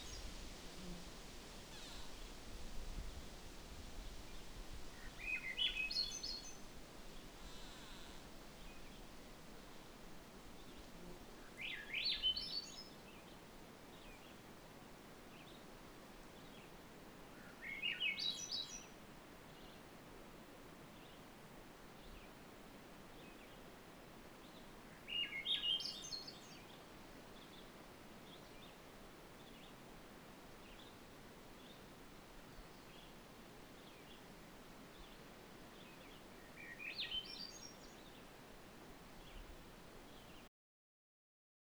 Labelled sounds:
Hermit Thrush (Catharus guttatus)
- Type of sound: song